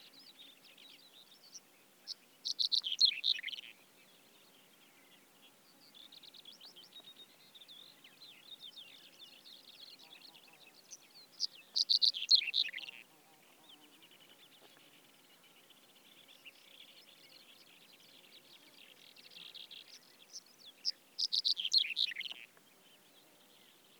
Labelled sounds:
Red-headed Bunting (Emberiza bruniceps)
- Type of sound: song
- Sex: male
- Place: Taukum Desert, Kazakhstan
- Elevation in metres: 400
- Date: 2022-06-15 08:09
- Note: First bird of four. Likely 4 different males were recorded in this area. Three other: XC736914, XC736916, and XC736918